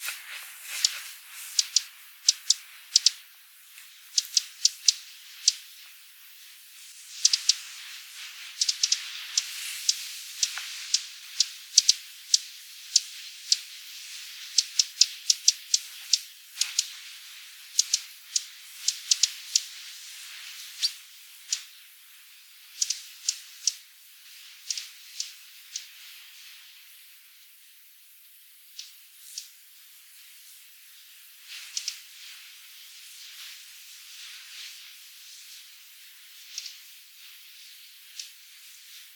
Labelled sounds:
European Pied Flycatcher (Ficedula hypoleuca)
- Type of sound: call, various calls
- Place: Frontignan, Hérault, Occitanie, France
- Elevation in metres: 0
- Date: 2017-05-04 13:00